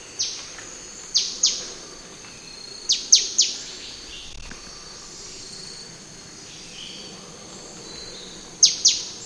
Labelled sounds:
Purple-naped Sunbird (Kurochkinegramma hypogrammicum)
- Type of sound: call
- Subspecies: nuchale
- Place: Taman Negara, Pahang, Malaysia
- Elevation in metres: 100
- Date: 2013-09-10 14:30